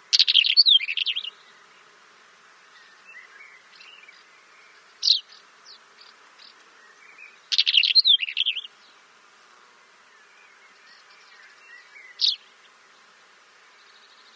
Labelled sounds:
Western Black-eared Wheatear (Oenanthe hispanica)
- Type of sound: song